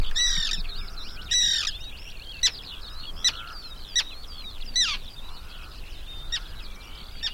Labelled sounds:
Common Tern (Sterna hirundo)
- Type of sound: call
- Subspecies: longipennis
- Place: Bayankhongor, Mongolia
- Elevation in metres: 1200
- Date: 2016-06-02 16:00